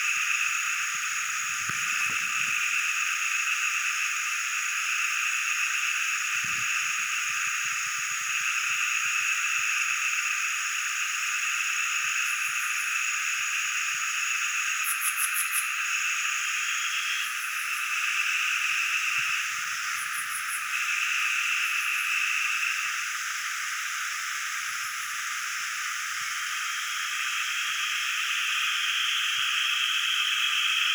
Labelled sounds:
Promeca perakana
- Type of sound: calling song